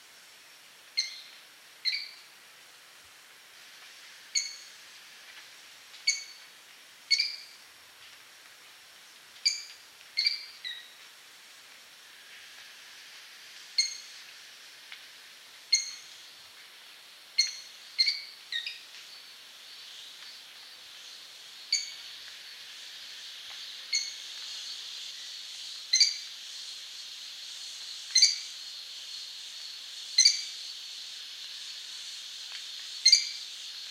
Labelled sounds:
White-bellied Tody-Tyrant (Hemitriccus griseipectus)